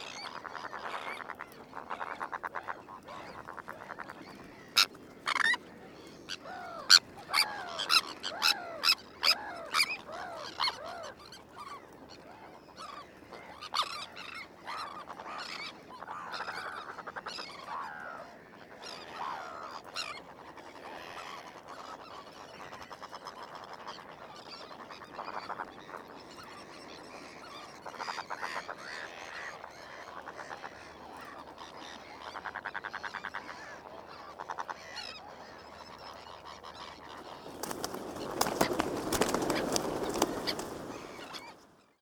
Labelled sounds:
Sandwich Tern (Thalasseus sandvicensis)
- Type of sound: call